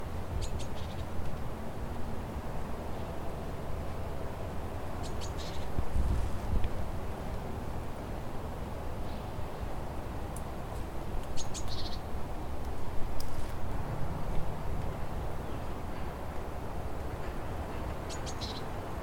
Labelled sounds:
Great Tit (Parus major)
- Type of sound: call
- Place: Baix Camp (near Cambrils), Tarragona, Catalunya, Spain
- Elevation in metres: 10
- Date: 2021-01-11 14:30